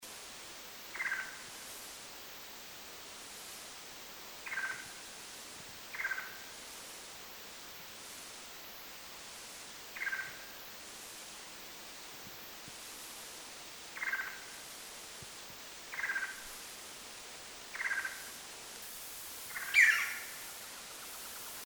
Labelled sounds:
Rufous Piha (Lipaugus unirufus)
- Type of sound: call
- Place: Rio Bravo Research Area, Orange Walk Dist., Belize
- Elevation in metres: 100
- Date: 1994-02-24
- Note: Natural calls (two types... two individuals?). Bird unseen